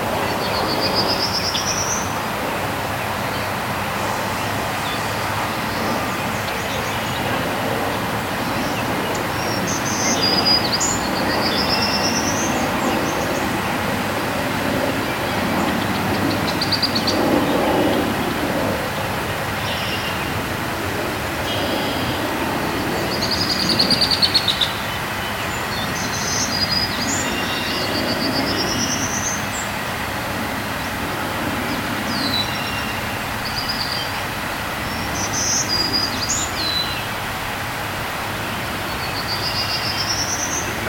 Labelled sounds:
Prairie Warbler (Setophaga discolor)
- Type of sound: song